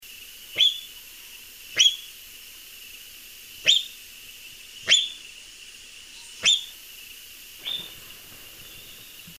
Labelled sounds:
Great Curassow (Crax rubra)
- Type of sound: call
- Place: Las Esquinas Rainforest Lodge, Puntarenas, Costa Rica
- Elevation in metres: 100
- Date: 2011-02-07 09:00
- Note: calls from a bird perched about 8m up in a tree, alarmed by my approach